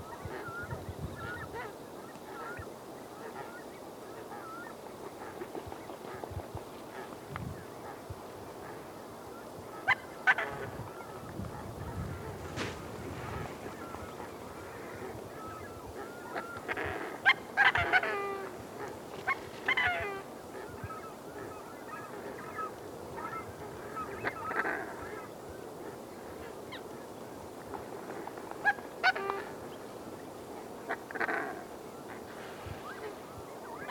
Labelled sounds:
Coscoroba Swan (Coscoroba coscoroba)
- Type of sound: call